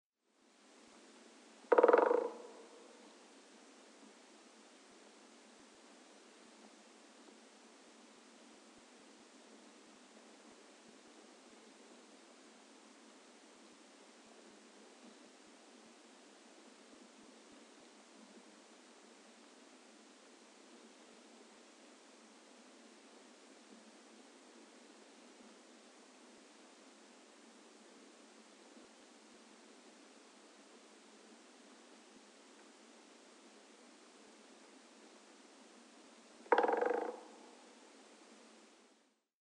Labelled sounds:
Great Spotted Woodpecker (Dendrocopos major)
- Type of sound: drumming
- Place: Hornbäcken, Östervåla area, Uppland, Sweden
- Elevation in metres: 70
- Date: 2013-03-16 06:55